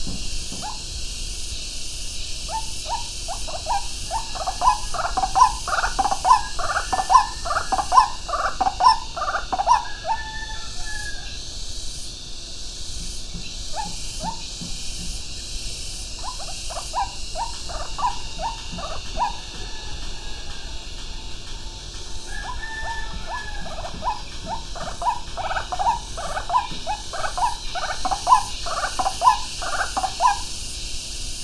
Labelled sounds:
White-breasted Waterhen (Amaurornis phoenicurus)
- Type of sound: song